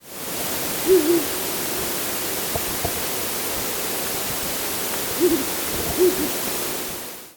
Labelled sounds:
Ural Owl (Strix uralensis)
- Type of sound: song
- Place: Pöytyä, Raasinkorpi, Southwest Finland, Finland
- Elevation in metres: 80
- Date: 2021-03-02 22:30